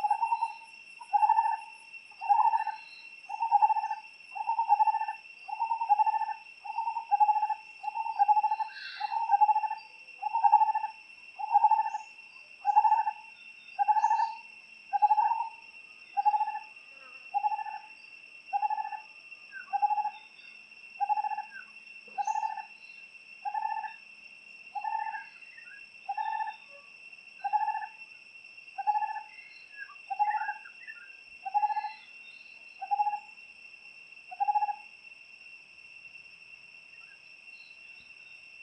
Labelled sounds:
Lineated Barbet (Psilopogon lineatus)
- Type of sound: song